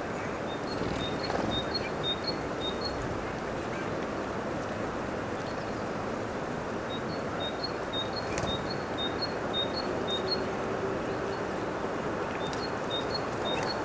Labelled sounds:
Great Tit (Parus major)
- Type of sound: song